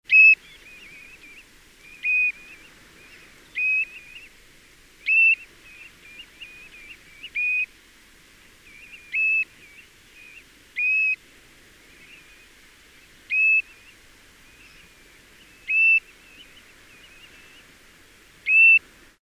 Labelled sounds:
European Golden Plover (Pluvialis apricaria)
- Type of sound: flight call
- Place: Gmina Stegna, Nowy Dwór Gdański County, Pomeranian Voivodeship, Poland
- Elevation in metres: 0
- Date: 2015-09-20 14:00